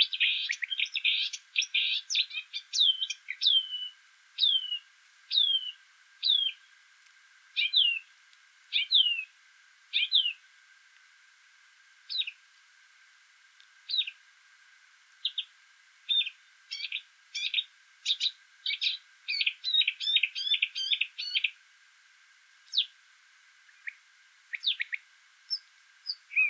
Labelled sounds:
Marsh Warbler (Acrocephalus palustris)
- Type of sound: song